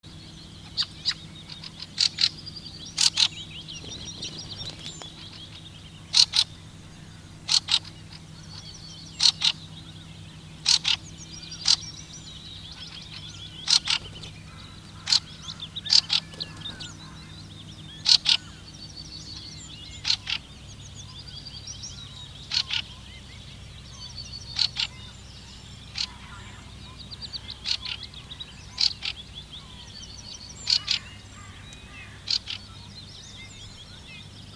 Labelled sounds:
Fieldfare (Turdus pilaris)
- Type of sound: call
- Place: Zapolyarnyy rayon, Nenetskiy, Russian Federation
- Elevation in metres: 0
- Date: 2017-06-22 22:30